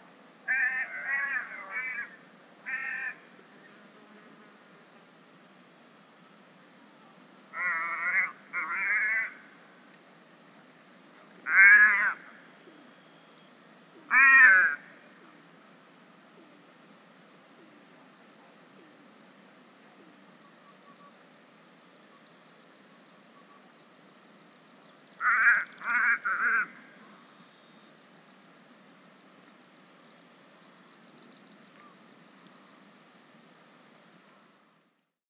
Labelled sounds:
Little Crow (Corvus bennetti)
- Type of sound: call